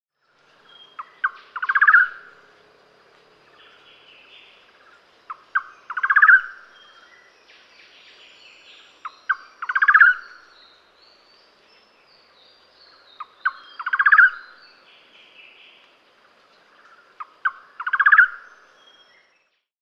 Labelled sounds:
Golden-naped Barbet (Psilopogon pulcherrimus)